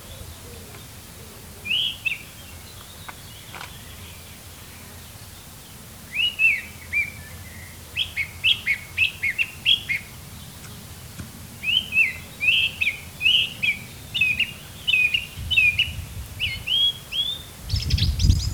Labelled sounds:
Song Thrush (Turdus philomelos)
- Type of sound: song